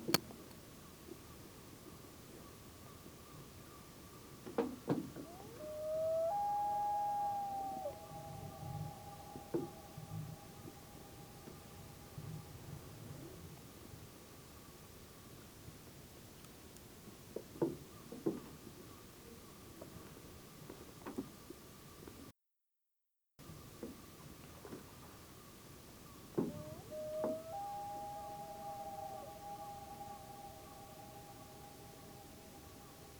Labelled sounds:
Common Loon (Gavia immer)
- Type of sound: call